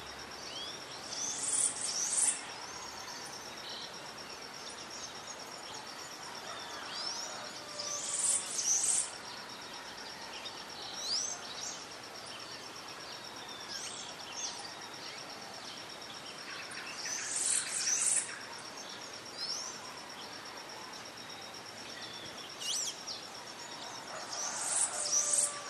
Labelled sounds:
Bananaquit (Coereba flaveola)
- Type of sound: song